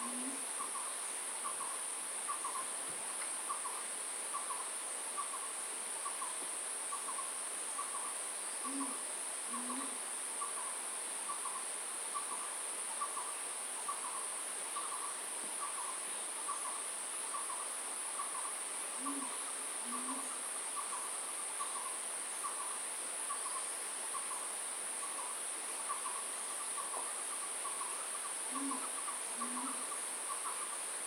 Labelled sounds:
Mountain Imperial Pigeon (Ducula badia)
- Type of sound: song